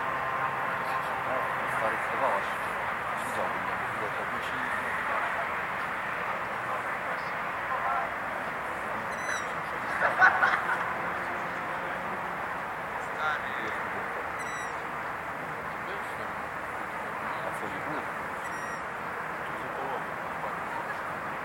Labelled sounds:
Long-eared Owl (Asio otus)
- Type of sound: call